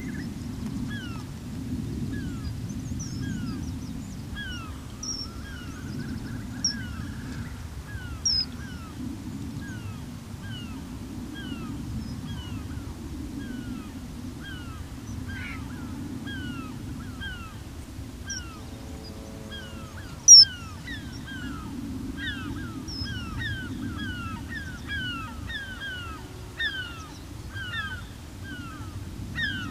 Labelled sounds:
Common Kingfisher (Alcedo atthis)
- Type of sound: flight call
- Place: Ireland (near Ballyvoge), Cork, County Cork, Ireland
- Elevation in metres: 50
- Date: 2021-09-02 07:00